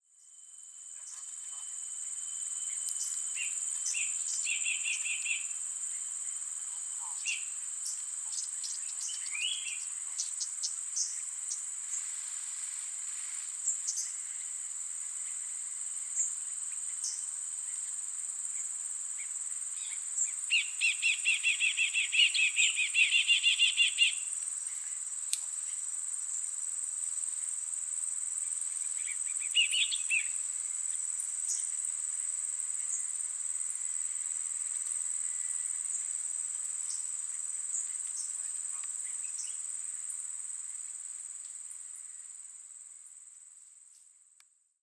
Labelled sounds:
Cinereous Bulbul (Hemixos cinereus)
- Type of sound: call
- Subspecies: cinereus
- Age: adult
- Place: Bukit Timah Nature Reserve, Singapore
- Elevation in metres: 50
- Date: 2021-11-30 14:00